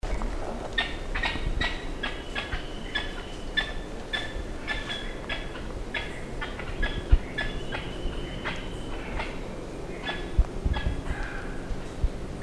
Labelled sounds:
Dark-winged Trumpeter (Psophia viridis)
- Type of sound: call
- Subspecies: interjecta
- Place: Parauapebas, Para, Brazil
- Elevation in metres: 650
- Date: 2012-03-03 10:00